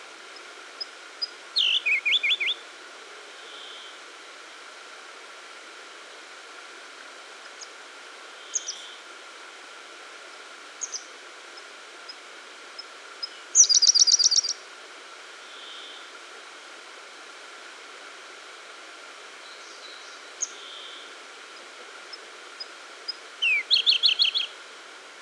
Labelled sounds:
Siberian Blue Robin (Larvivora cyane)